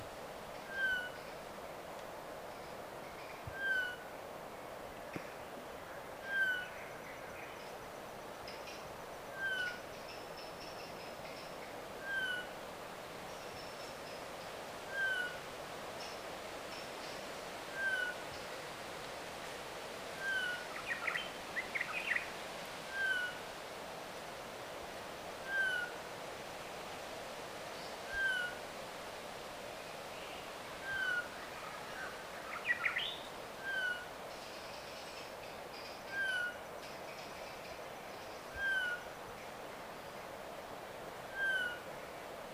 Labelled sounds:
White-tailed Alethe (Alethe diademata)
- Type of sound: call
- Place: Cascade Saala - Labé, Guinea
- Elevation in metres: 900
- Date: 2022-11-28 07:30